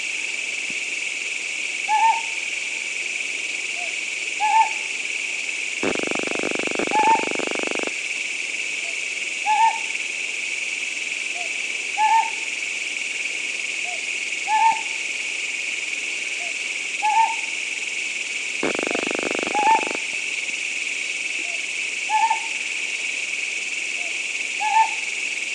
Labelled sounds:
Ryukyu Scops Owl (Otus elegans)